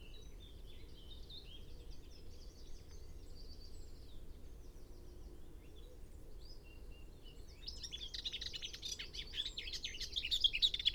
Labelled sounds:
Lesser Whitethroat (Curruca curruca)
- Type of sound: song